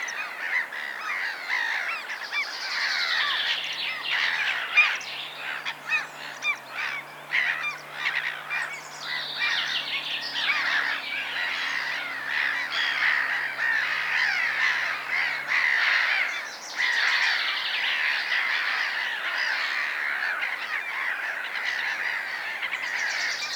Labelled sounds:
Black-headed Gull (Chroicocephalus ridibundus)
- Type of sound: call